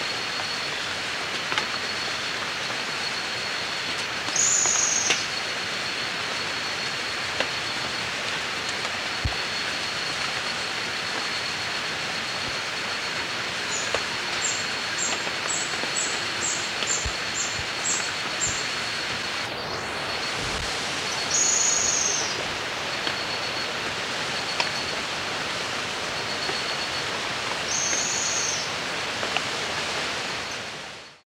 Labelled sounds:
Spotted Barbtail (Premnoplex brunnescens)
- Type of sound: call